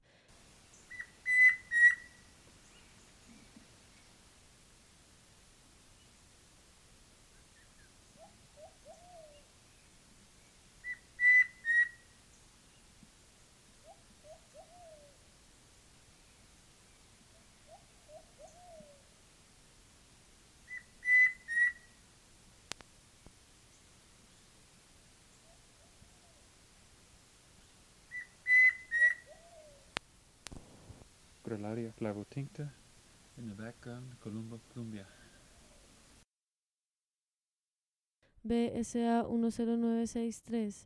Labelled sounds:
Yellow-breasted Antpitta (Grallaria flavotincta)
- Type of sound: song
- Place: Nariño, Ricaurte, Reserva Natural La Planada, Al sur de Ricaurte, Colombia
- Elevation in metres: 1800
- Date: 1992-06-21